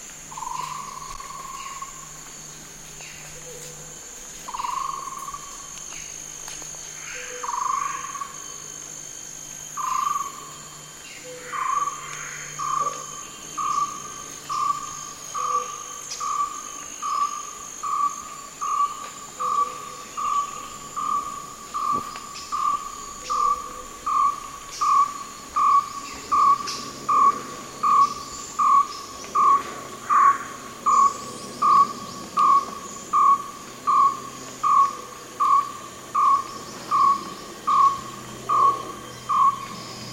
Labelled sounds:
Yellow-crowned Barbet (Psilopogon henricii)
- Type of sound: call
- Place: Taman Negara, Pahang, Malaysia
- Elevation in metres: 100
- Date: 2013-09-10 10:00